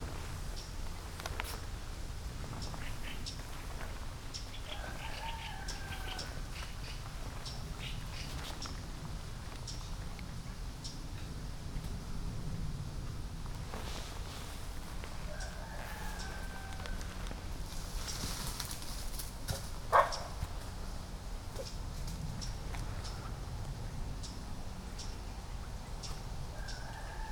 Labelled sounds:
Plain Flowerpecker (Dicaeum minullum)
- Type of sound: call
- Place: Shuangxi District, New Taipei City, Taiwan
- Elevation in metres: 20
- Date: 2023-01-30 09:46